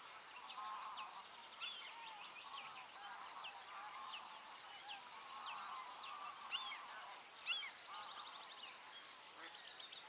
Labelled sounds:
Common Gull (Larus canus)
- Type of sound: alarm call